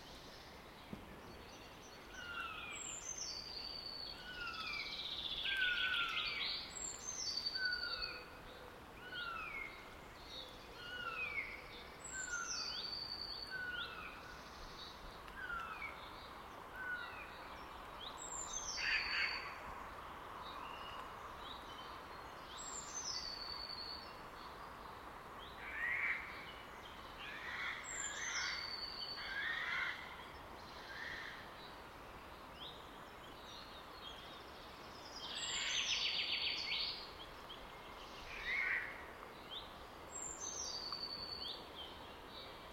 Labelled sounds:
Eurasian Jay (Garrulus glandarius)
- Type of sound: call